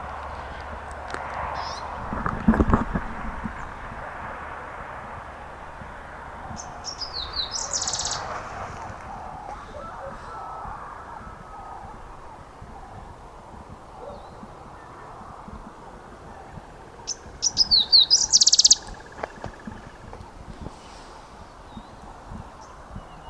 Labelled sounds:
White-bellied Sunbird (Cinnyris talatala)
- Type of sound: call
- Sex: male
- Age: adult
- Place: Leeuberg Wes, Ferreira, Free State, South Africa
- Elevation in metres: 1500
- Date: 2020-07-25 17:00